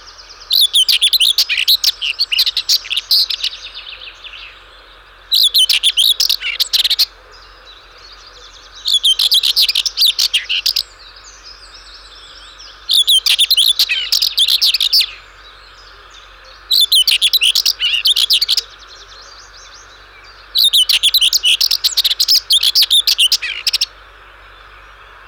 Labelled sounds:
Common Whitethroat (Curruca communis)
- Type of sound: song